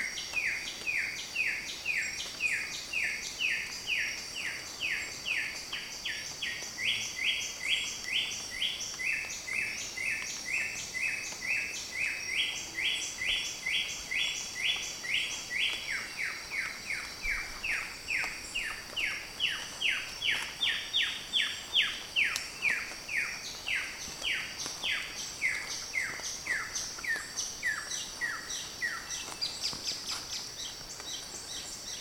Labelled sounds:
Olive Tanager (Chlorothraupis frenata)
- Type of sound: song